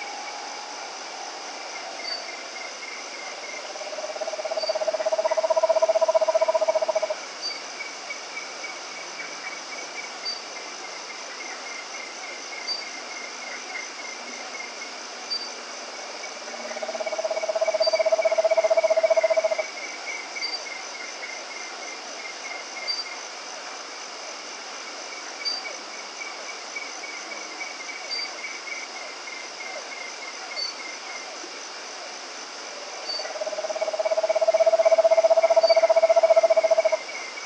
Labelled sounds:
Long-tufted Screech Owl (Megascops sanctaecatarinae)
- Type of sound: song